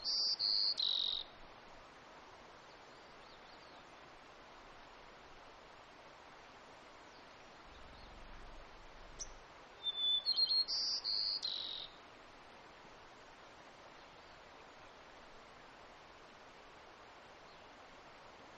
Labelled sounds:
White-crowned Sparrow (Zonotrichia leucophrys)
- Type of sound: song